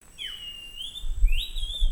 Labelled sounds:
Russet-winged Schiffornis (Schiffornis stenorhyncha)
- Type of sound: song
- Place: Metetí, Darién, Panama
- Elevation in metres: 50
- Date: 2017-05-24 07:19